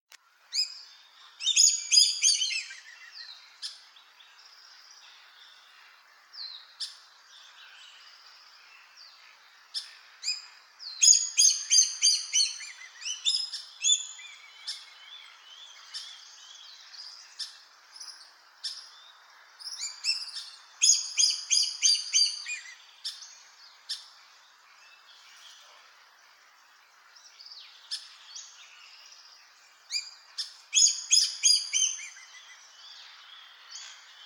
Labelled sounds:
Common Black Hawk (Buteogallus anthracinus)
- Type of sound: song
- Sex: female, male
- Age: adult
- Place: Costa del Este, near Panama City, Panama
- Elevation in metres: 0
- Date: 2020-05-14 07:03